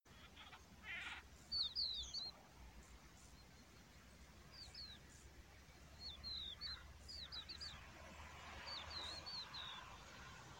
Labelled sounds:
Crested Lark (Galerida cristata)
- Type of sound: call
- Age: adult
- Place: Gundinci, Općina Gundinci, Brod-Posavina County, Croatia
- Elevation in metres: 80
- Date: 2021-09-25 10:00
- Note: 8 birds foraging